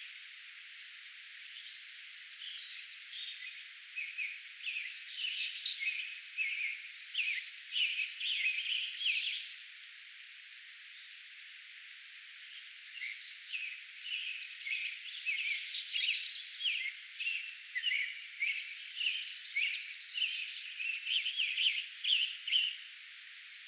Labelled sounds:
Townsend's Warbler (Setophaga townsendi)
- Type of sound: song